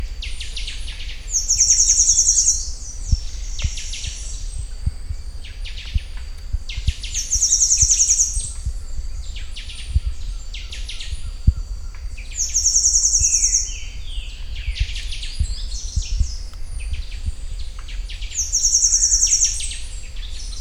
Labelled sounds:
Temminck's Seedeater (Sporophila falcirostris)
- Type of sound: song
- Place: Antônio Dias, Minas Gerais, Brazil
- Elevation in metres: 400
- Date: 2016-07-30 10:00